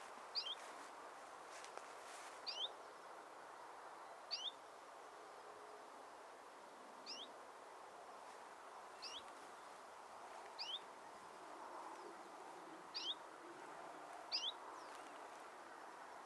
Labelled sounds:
Common Chiffchaff (Phylloscopus collybita)
- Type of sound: call
- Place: Heerjansdam, Zwijndrecht, Zuid-Holland, Netherlands
- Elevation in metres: 0
- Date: 2017-04-10 19:00